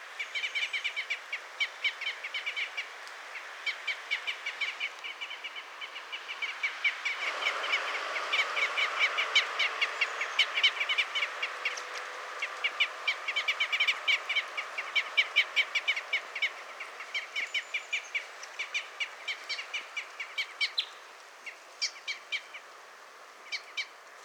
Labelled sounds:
Red Crossbill (Loxia curvirostra)